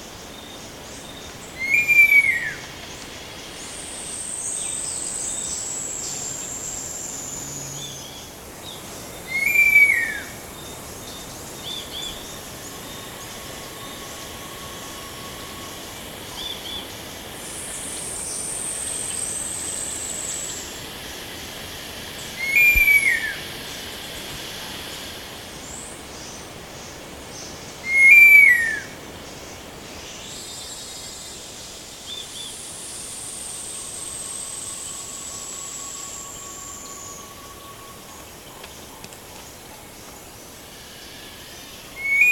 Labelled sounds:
Scaled Fruiteater (Ampelioides tschudii)